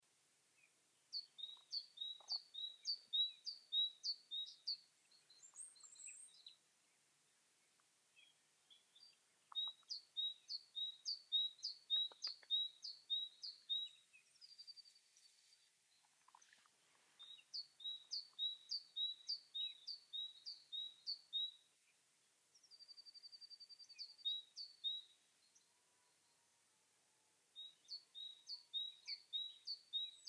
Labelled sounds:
Great Tit (Parus major)
- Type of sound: song
- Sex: male
- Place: Rotlia Stange, County of Hedmark, Norway
- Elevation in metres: 150
- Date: 2016-04-16 14:17